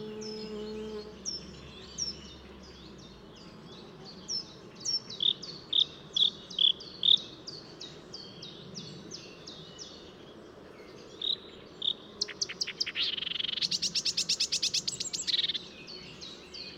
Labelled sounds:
Marsh Warbler (Acrocephalus palustris)
- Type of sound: song